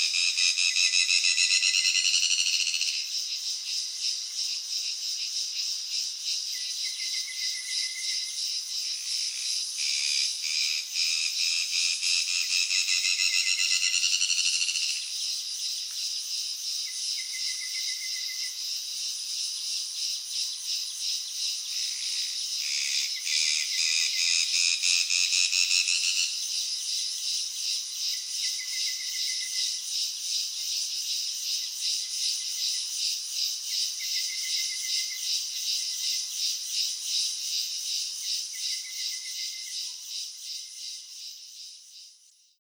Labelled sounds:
Fire-tufted Barbet (Psilopogon pyrolophus)
- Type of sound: song